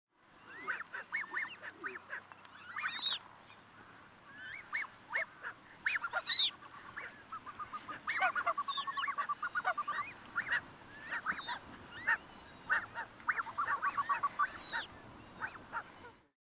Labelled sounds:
Blue-winged Goose (Cyanochen cyanoptera)
- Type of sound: call
- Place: Dinsho wetlands, Ethiopia
- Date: 2015-12-09 13:00